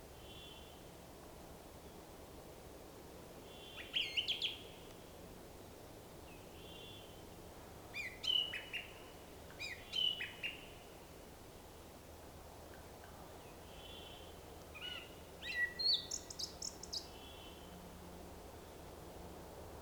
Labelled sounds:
Song Thrush (Turdus philomelos)
- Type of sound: song